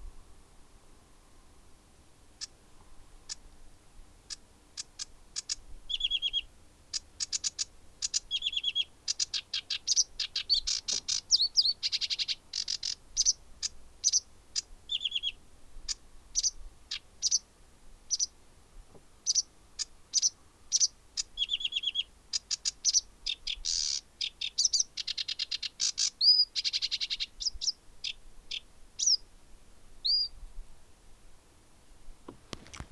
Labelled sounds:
Sedge Warbler (Acrocephalus schoenobaenus)